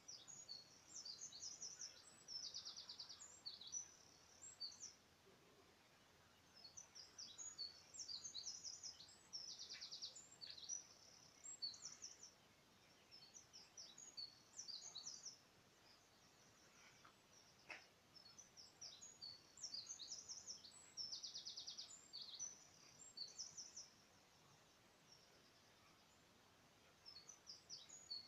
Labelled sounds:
Eurasian Wren (Troglodytes troglodytes)
- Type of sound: Song